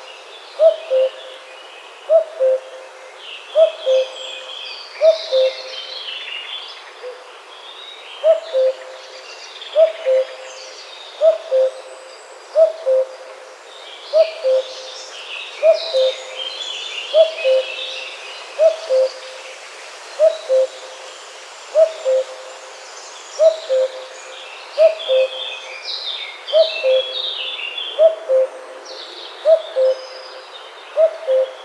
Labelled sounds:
Common Cuckoo (Cuculus canorus)
- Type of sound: song